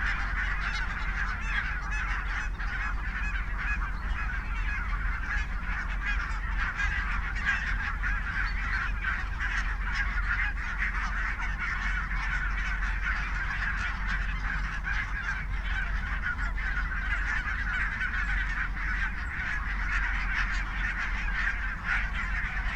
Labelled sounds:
Barnacle Goose (Branta leucopsis)